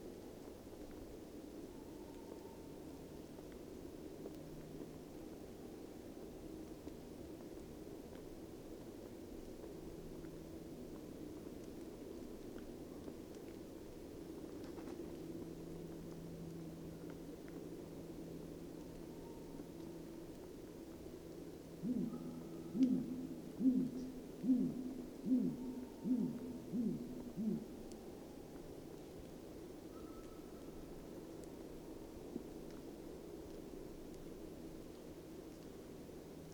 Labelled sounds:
Great Grey Owl (Strix nebulosa)
- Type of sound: song